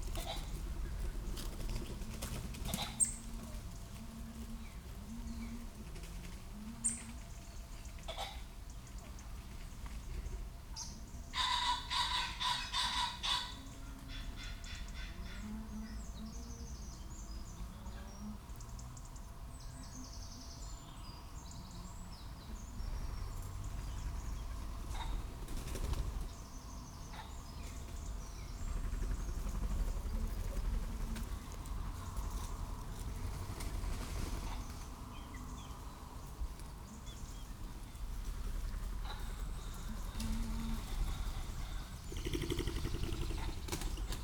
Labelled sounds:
Common Pheasant (Phasianus colchicus)